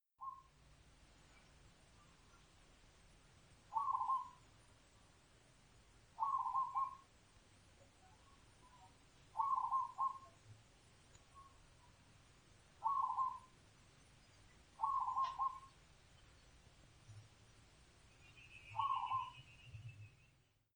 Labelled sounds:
Zebra Dove (Geopelia striata)
- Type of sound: call
- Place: CPAC, Murcia, Negros Occidental, Western Visayas, Philippines
- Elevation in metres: 220
- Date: 2016-02-11 13:00
- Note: Bird is hidden among branches